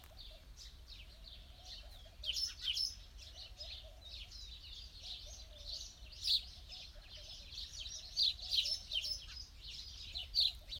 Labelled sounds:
Spanish Sparrow (Passer hispaniolensis)
- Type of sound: call
- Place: Al Sikak, Al Udayd, Eastern Province, Saudi Arabia
- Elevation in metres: 10
- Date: 2021-04-09 07:30